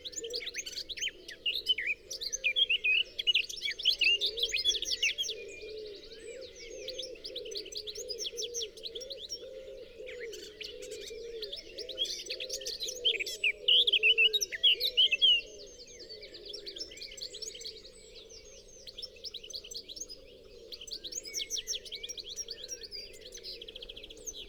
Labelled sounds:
Eurasian Blackcap (Sylvia atricapilla)
- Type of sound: song